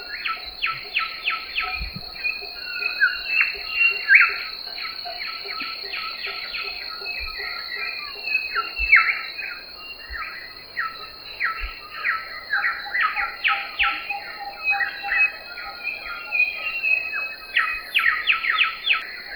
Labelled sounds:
Rusty-breasted Whistler (Pachycephala fulvotincta)
- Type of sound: song